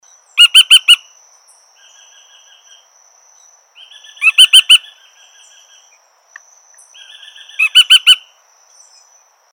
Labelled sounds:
Narino Tapaculo (Scytalopus vicinior)
- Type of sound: song
- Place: RNA Las Tangaras, Choco, Colombia
- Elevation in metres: 1700
- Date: 2013-03-24